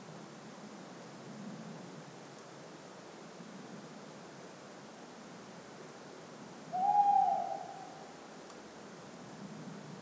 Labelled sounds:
Tawny Owl (Strix aluco)
- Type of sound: song